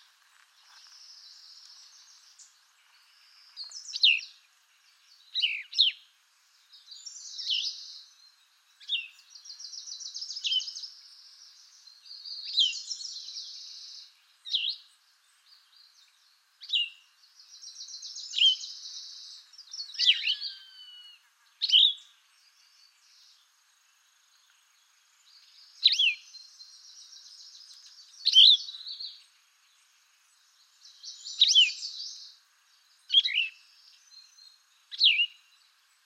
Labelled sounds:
Plumbeous Vireo (Vireo plumbeus)
- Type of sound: song